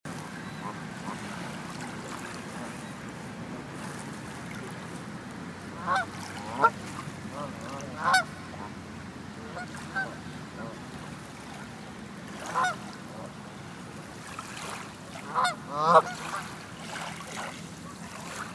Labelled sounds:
Canada Goose (Branta canadensis)
- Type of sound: call, murmuration
- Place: Croton River, Croton, New York, United States
- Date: 2014-08-02 18:45
- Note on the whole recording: Flock of about 50 to 60 birds sitting in water, some preening. We walked closer on occasion and they often emitted low grunts